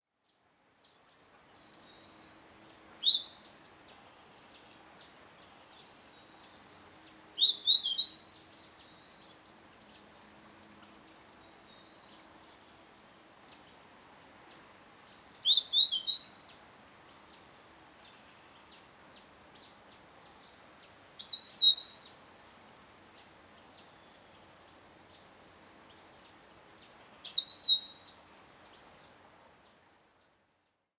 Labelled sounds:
Grey-headed Canary-flycatcher (Culicicapa ceylonensis)
- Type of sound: call, song
- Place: Wu Wei Temple, Dali, Yunnan, China
- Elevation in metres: 2300
- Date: 2023-07-15 15:30